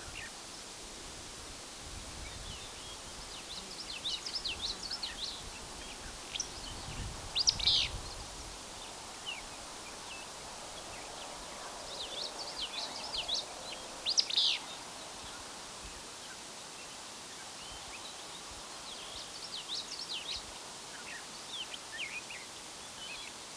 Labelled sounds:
Willow Flycatcher (Empidonax traillii)